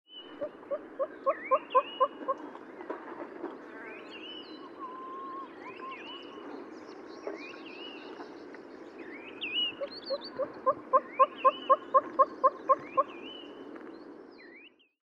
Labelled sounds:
Northern Red-billed Hornbill (Tockus erythrorhynchus)
- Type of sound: song
- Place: Engikaret Lark plains woodland edge, Arusha, Tanzania
- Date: 2019-10-30 11:30